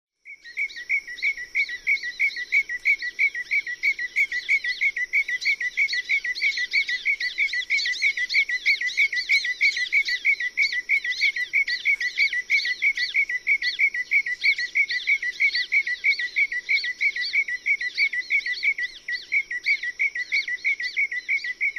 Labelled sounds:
Black-throated Apalis (Apalis jacksoni)
- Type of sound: song
- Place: Buhoma, Bwindi Impenetrable Forest, Uganda
- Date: 2022-06-25 12:00